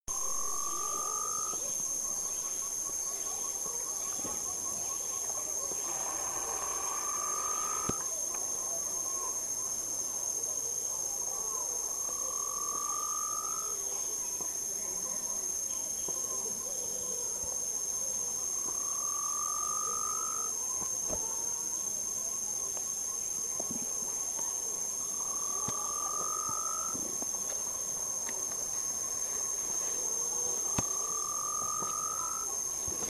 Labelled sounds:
Grauer's Warbler (Graueria vittata)
- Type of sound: call
- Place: Bitanwa School Trail, Ruhija, Bwindi Impenetrable Forest, Uganda
- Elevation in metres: 2300
- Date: 2018-05-18 16:30
- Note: One of my favourite calls, they skulk in the vine tangles and can be hard to find. but the odd purring voice is a real giveaway